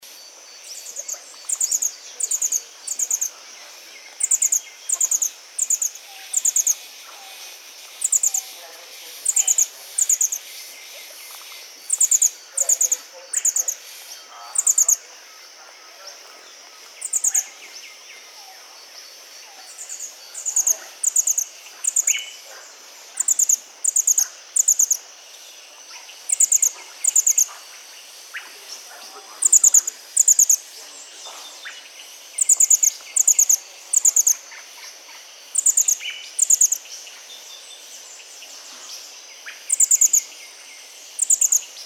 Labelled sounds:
Sapphire-spangled Emerald (Chionomesa lactea)
- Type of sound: song
- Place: Amazonia Lodge, Madre de Dios, Peru
- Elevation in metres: 480
- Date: 2011-07-31 06:00
- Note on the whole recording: Natural song from a bird as it perched about 2m up on top of Verbena bush on grounds of lodge. Overcast, dark